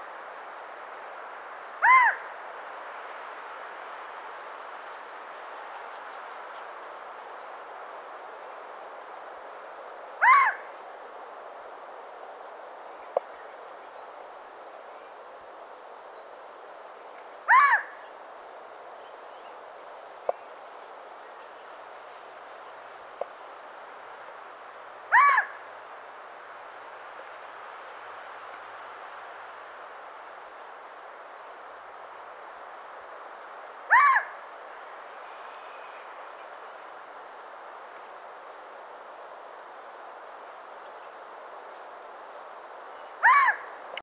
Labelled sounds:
California Quail (Callipepla californica)
- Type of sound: call